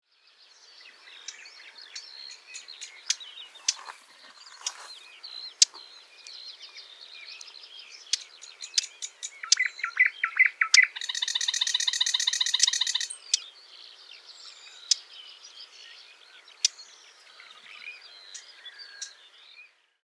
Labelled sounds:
Lesser Whitethroat (Curruca curruca)
- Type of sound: call
- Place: North of Öland, Borgholm Municipality, Kalmar län, Sweden
- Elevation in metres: 0
- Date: 2022-05-24 08:00